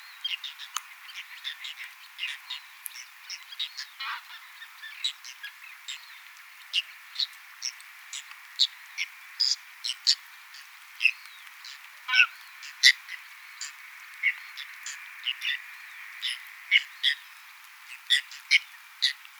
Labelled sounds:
Whiskered Tern (Chlidonias hybrida)
- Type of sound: flight call
- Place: Brandenburg (near Zehdenick), Brandenburg, Germany
- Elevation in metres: 50
- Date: 2017-07-22 15:30